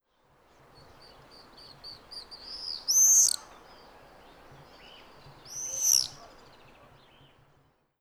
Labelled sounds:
Common Swift (Apus apus)
- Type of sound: flight call
- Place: Ribeira de Pena e Santo Aleixo de Além-Tâmega (near Ribeira de Pena), Ribeira de Pena, Vila Real, Portugal
- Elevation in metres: 460
- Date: 2023-07-20 7:00
- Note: Near the colony (in a residential house)